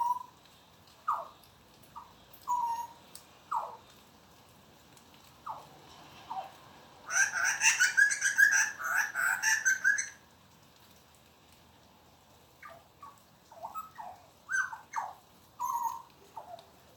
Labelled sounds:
Grey Butcherbird (Cracticus torquatus)